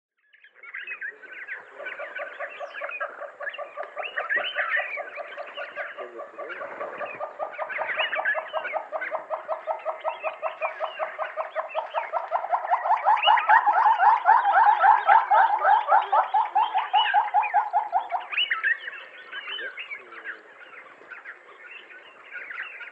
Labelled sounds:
Southern Yellow-billed Hornbill (Tockus leucomelas)
- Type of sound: song
- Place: Spreethoogte Pass area, Namibia
- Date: 2016-11-07 10:00
- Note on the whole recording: Song during display, with wings held open